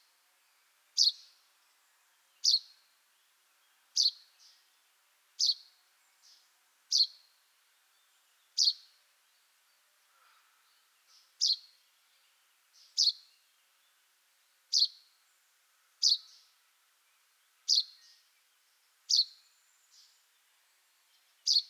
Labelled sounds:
Common Chaffinch (Fringilla coelebs)
- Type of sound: begging call